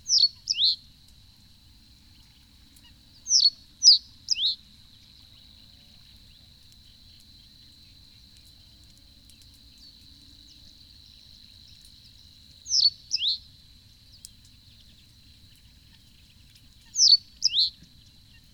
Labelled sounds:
Common Reed Bunting (Emberiza schoeniclus)
- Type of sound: song